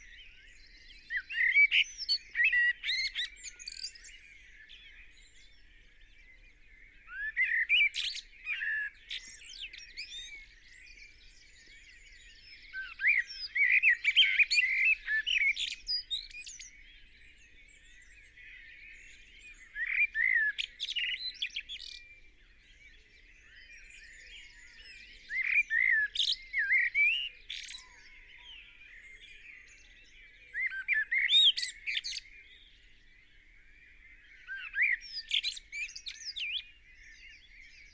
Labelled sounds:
Common Blackbird (Turdus merula)
- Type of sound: song
- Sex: male
- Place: Ryedale District (near Helperthorpe), North Yorkshire, England, United Kingdom
- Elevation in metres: 80
- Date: 2015-05-10 04:28
- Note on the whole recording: Blackbird song .. not filtered ... parabolic